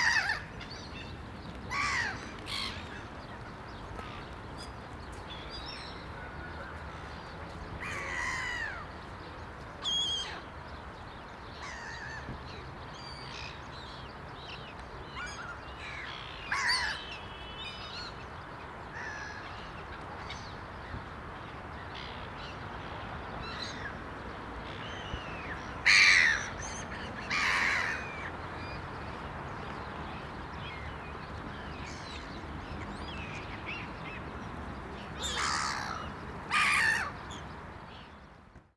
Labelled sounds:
Black-headed Gull (Chroicocephalus ridibundus)
- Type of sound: call